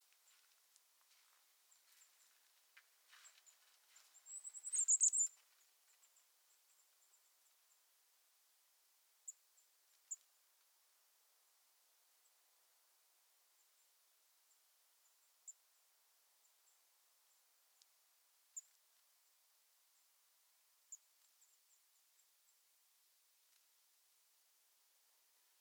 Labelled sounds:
Goldcrest (Regulus regulus)
- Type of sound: call
- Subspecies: ellenthalerae
- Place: Isla de la Palma (near El Paso), Santa Cruz de Tenerife, Canary Islands, Spain
- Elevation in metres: 1600
- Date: 2013-02-20 15:00